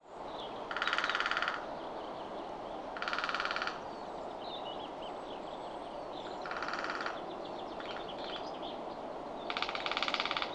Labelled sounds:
Lesser Spotted Woodpecker (Dryobates minor)
- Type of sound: drumming
- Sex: male
- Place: Baggböle, Umeå, Västerbottens län, Sweden
- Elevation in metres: 10
- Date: 2019-04-15 07:30